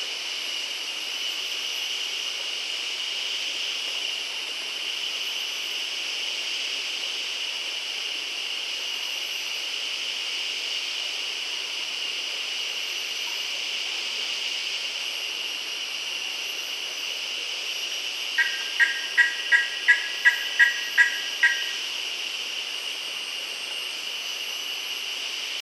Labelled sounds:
Greater Racket-tailed Drongo (Dicrurus paradiseus)
- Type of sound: song